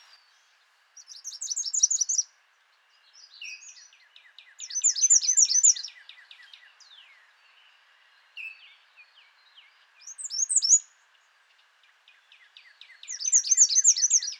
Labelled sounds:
American Redstart (Setophaga ruticilla)
- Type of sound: subsong